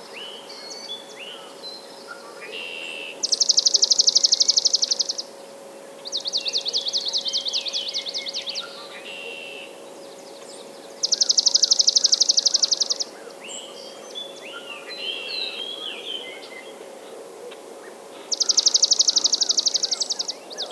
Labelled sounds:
Swamp Sparrow (Melospiza georgiana)
- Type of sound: song